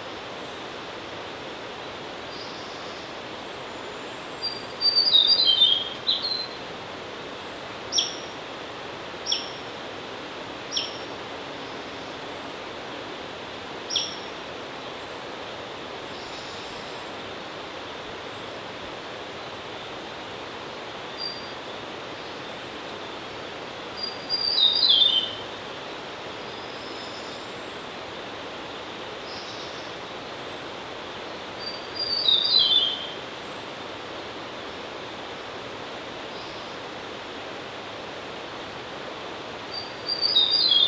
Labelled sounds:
Javan Tesia (Tesia superciliaris)